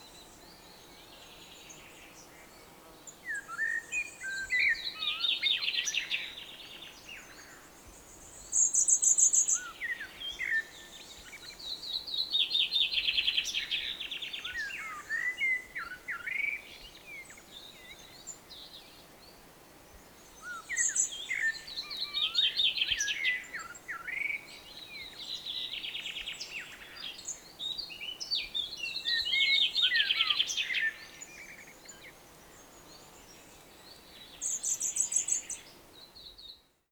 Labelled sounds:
Goldcrest (Regulus regulus)
- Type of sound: call